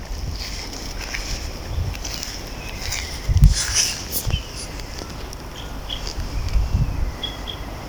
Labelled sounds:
Yellow-billed Kite (Milvus aegyptius)
- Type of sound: call, song
- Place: Gwarinpa Estate, Abuja, Federal Capital Territory, Nigeria
- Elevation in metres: 460
- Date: 2020-12-20 12:30
- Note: Three individuals hovering high in the sky over medium density residential